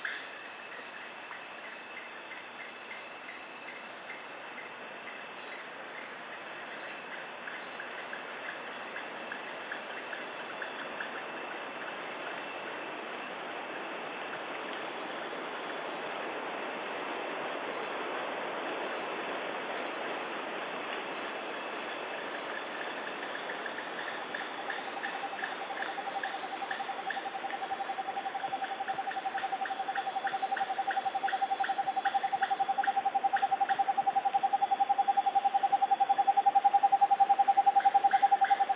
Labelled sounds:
Black-capped Screech Owl (Megascops atricapilla)
- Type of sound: song